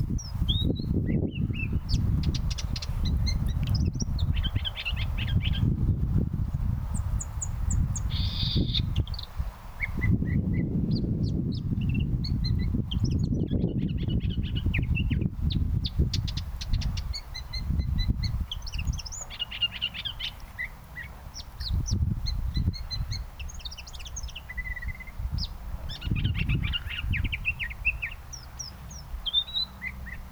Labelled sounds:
Chestnut-vented Warbler (Curruca subcoerulea)
- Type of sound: song